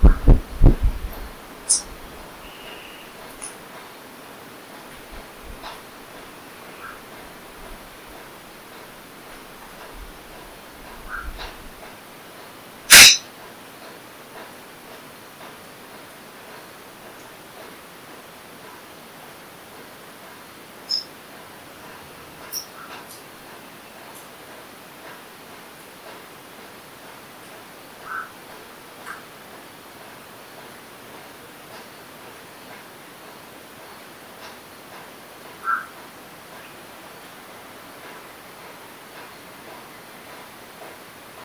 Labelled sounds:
Black-crowned Night Heron (Nycticorax nycticorax)
- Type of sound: flight call